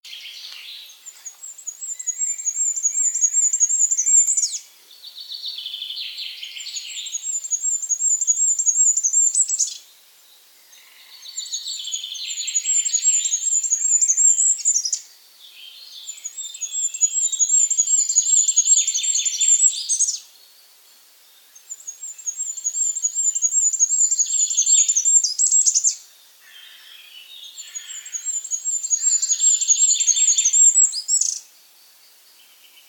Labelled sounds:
Goldcrest (Regulus regulus)
- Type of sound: song
- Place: Laakdal, Limburg, Vlaanderen, Belgium
- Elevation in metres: 50
- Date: 2018-04-22 09:55